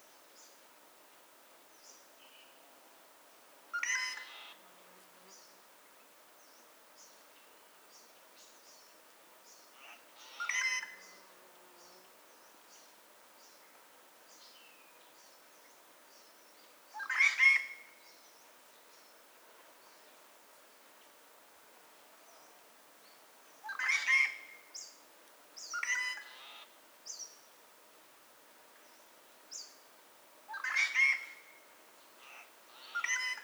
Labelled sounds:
Grey Treepie (Dendrocitta formosae)
- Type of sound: call